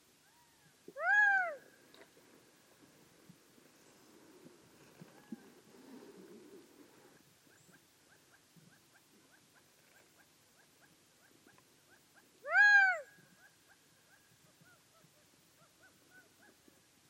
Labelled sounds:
Gambel's Quail (Callipepla gambelii)
- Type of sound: call